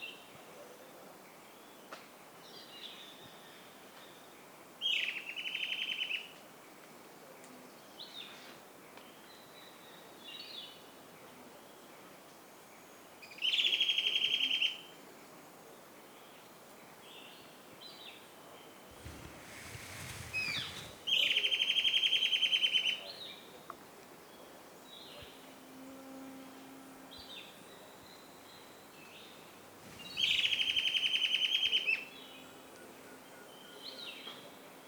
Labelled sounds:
Olive-backed Woodcreeper (Xiphorhynchus triangularis)